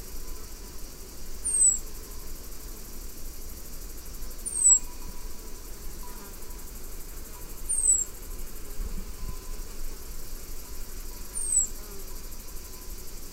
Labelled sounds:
Cirl Bunting (Emberiza cirlus)
- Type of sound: call